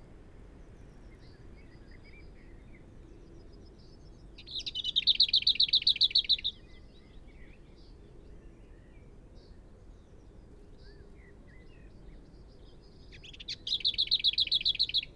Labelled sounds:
Lesser Whitethroat (Curruca curruca)
- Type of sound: song